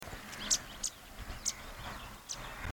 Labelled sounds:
Paddyfield Pipit (Anthus rufulus)
- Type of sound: call
- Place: Baga Fields, Goa, India
- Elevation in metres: 3
- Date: 2010-01-08